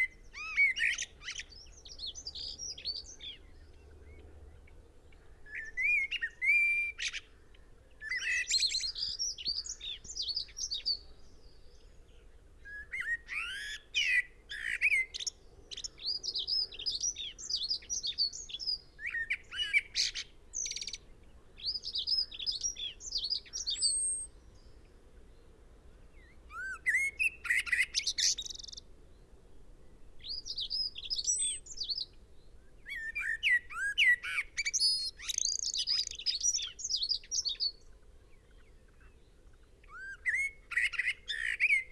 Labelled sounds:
Common Blackbird (Turdus merula)